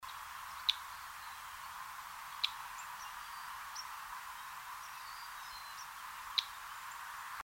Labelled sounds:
Red-winged Blackbird (Agelaius phoeniceus)
- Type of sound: call
- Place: Hisle Park, United States
- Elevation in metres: 300
- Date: 2015-04-16